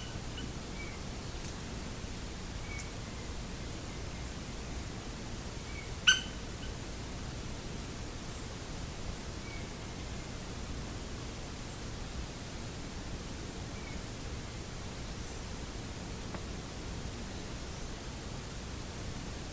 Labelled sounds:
Lineated Woodpecker (Dryocopus lineatus)